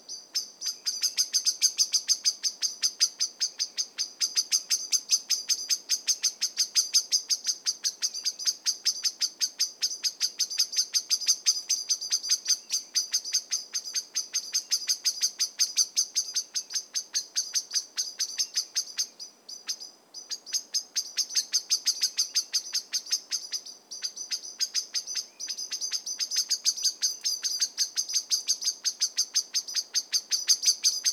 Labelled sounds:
Common Blackbird (Turdus merula)